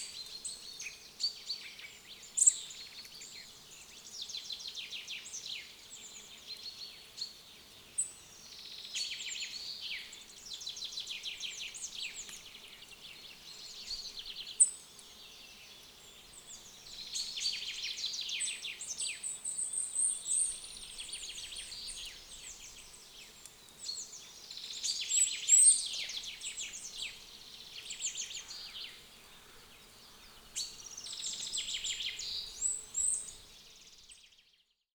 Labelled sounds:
Eurasian Nuthatch (Sitta europaea)
- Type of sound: call